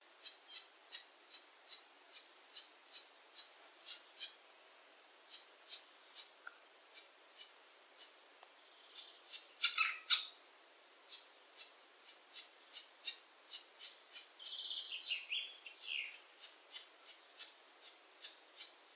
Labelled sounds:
Black Woodpecker (Dryocopus martius)
- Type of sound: begging call
- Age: juvenile
- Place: Bizau, Bregenzerwald, Vorarlberg, Austria
- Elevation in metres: 800
- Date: 2017-05-16
- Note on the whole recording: juvenile looks out of the nesting hole